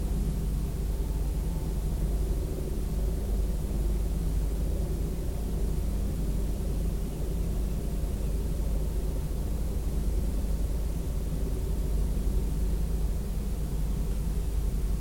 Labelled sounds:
Woodlark (Lullula arborea)
- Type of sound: nocturnal flight call
- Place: Arrondissement de Carpentras (near Bédoin), Vaucluse, Provence-Alpes-Côte d'Azur, France
- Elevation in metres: 340
- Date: 2020-04-02 23:00
- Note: Nocturnal Flight Call recorded between 9pm and 3am